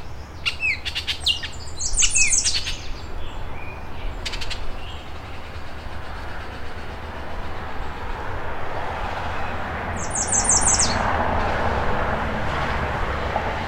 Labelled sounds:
American Redstart (Setophaga ruticilla)
- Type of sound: song